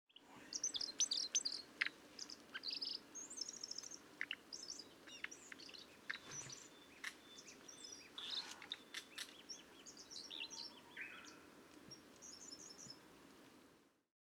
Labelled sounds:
Siberian Blue Robin (Larvivora cyane)
- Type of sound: call
- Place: Karuizawa forest, Nagano Prefecture, Japan
- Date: 2015-05-17 16:30
- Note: calls and subsong